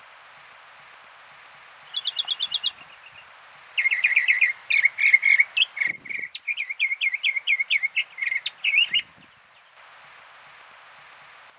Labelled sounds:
Northern Mockingbird (Mimus polyglottos)
- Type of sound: song
- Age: adult
- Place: Santa Elena Road, Barahona, Municipio Santa Cruz de Barahona, Barahona, Dominican Republic
- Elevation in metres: 200
- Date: 2023-02-28 14:30
- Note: Single individual calling from top of nearby shrubs